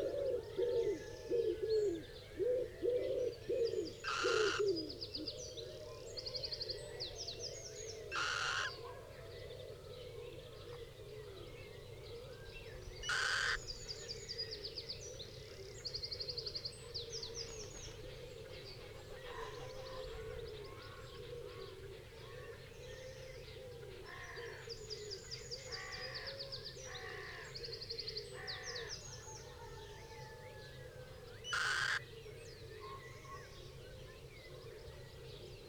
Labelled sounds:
Little Owl (Athene noctua)
- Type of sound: call